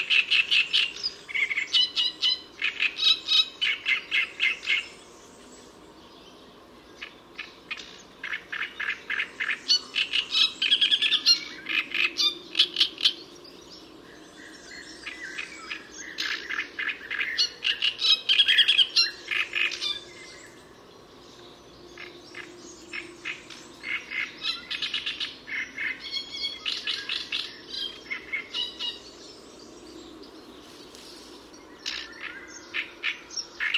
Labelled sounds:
Great Reed Warbler (Acrocephalus arundinaceus)
- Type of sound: song